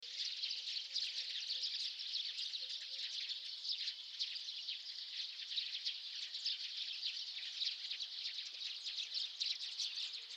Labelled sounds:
Eurasian Tree Sparrow (Passer montanus)
- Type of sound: call
- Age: adult
- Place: Chong Ming Dong Tan NR, China
- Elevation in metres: 0
- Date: 2019-08-02 4:58
- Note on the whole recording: 大群起床